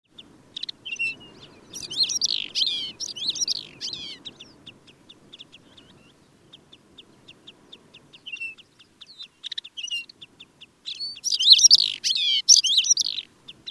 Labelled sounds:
Lapland Longspur (Calcarius lapponicus)
- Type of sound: call, song
- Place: Tavvavuoma, Lappland, Sweden
- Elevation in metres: 547
- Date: 2010-06-22 10:33